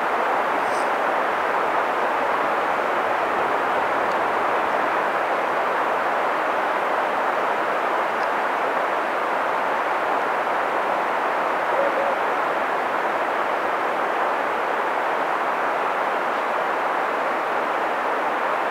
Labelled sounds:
Himalayan Owl (Strix nivicolum)